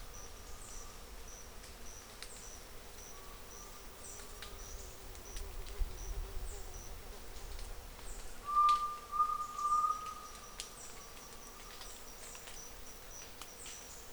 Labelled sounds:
Undulated Tinamou (Crypturellus undulatus)
- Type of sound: song